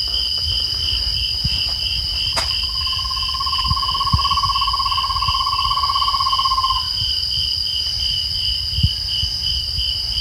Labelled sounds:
Buff-fronted Owl (Aegolius harrisii)
- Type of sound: song